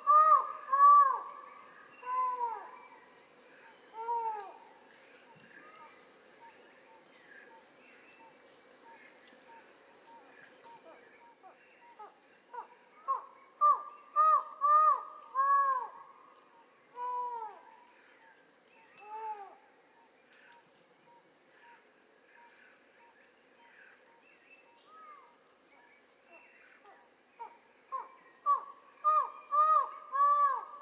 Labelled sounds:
Collared Forest Falcon (Micrastur semitorquatus)
- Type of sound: call